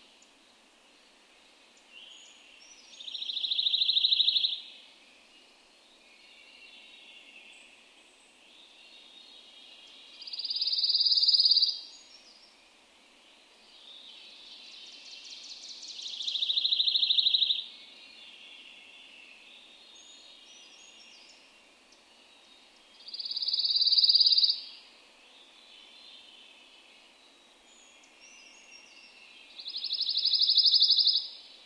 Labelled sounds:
Pine Warbler (Setophaga pinus)
- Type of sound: song